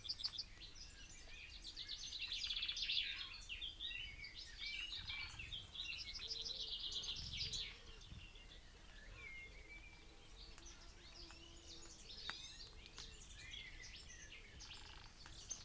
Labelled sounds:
Yellowhammer (Emberiza citrinella)
- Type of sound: song